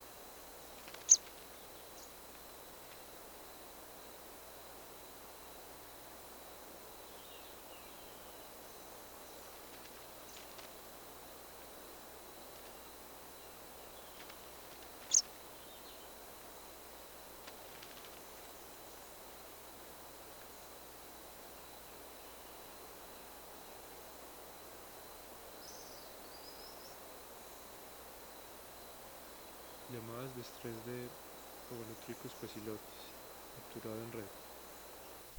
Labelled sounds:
Variegated Bristle Tyrant (Pogonotriccus poecilotis)
- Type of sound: Distress call in hand
- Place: Parque Regional Barbas-Bremen, Filandia, Quindio. Sector Barbas, Colombia
- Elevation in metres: 1900
- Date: 2007-12-16 06:10
- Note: Ref: OHM14B 1022